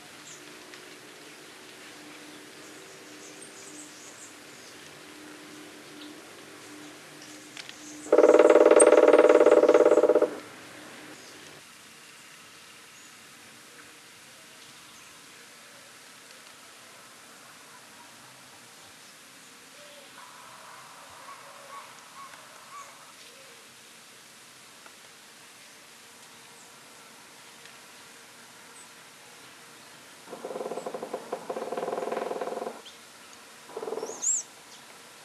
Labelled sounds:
Green-barred Woodpecker (Colaptes melanochloros)
- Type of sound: drumming, song
- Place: Guacuri, Itupeva, São Paulo, Brazil
- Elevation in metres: 800
- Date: 2017-08-26 14:00